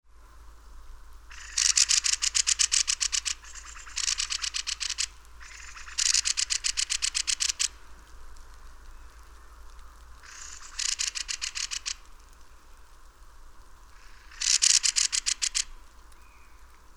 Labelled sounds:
Mistle Thrush (Turdus viscivorus)
- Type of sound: alarm call
- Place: Gmina Brochów (near Łasice), sochaczewski, mazowieckie, Poland
- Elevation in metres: 70
- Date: 2018-03-15 12:00
- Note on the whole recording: Common voices of wintering birds fighting for mistletoe berries in old Pine forest